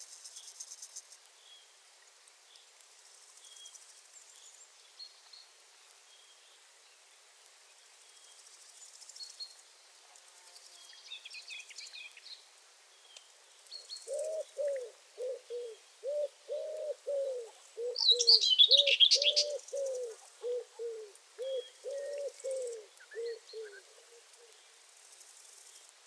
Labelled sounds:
Common Whitethroat (Curruca communis)
- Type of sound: song